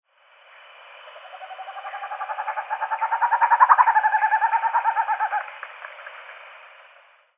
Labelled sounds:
'Santa Marta' Screech-Owl (Megascops sp)
- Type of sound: call
- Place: RNA El Dorado, Sierra de Santa Marta, Magdalena, Colombia
- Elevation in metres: 2000
- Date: 2007-08-25 21:00